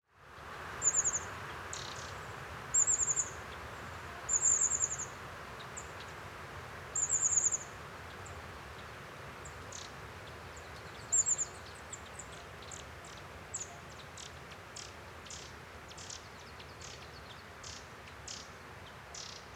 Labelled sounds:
Rufous-fronted Bushtit (Aegithalos iouschistos)
- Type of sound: call
- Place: Polangpati, Rasuwa, Bagmati Province, Nepal
- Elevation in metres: 3100
- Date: 2023-03-05 13:00